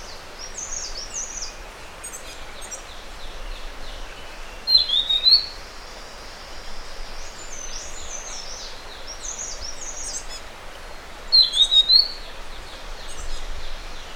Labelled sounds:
Grey-headed Canary-flycatcher (Culicicapa ceylonensis)
- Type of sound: song